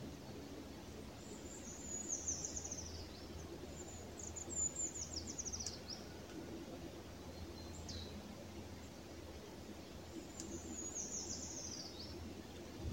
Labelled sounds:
Eurasian Treecreeper (Certhia familiaris)
- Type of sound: song
- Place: Darda, Općina Darda, Osijek-Baranja County, Croatia
- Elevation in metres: 80
- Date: 2022-02-18 09:00